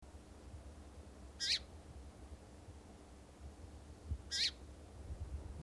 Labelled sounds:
Red-mantled Rosefinch (Carpodacus rhodochlamys)
- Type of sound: call
- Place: Gaish, Kosmostantsia, Ile Alatau State National Park, Kazakhstan
- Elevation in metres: 3000
- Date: 2007-05-15